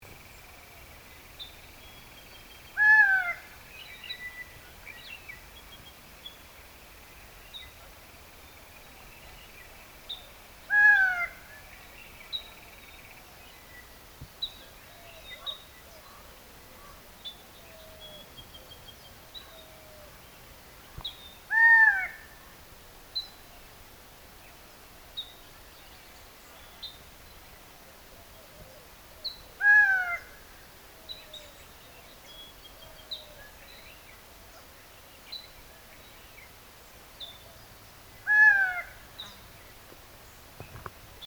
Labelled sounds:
Gambel's Quail (Callipepla gambelii)
- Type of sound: song
- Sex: male
- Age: adult
- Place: Cibola National Wildlife Refuge (near Cibola), La Paz County, Arizona, United States
- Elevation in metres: 70
- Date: 2020-06-03 06:30
- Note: About 15m away atop a cottonwood in a marshy canal